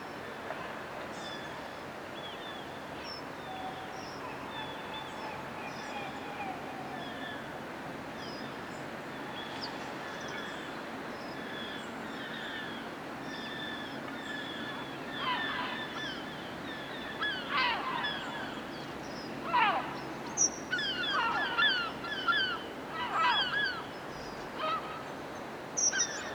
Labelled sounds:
European Herring Gull (Larus argentatus)
- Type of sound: nocturnal flight call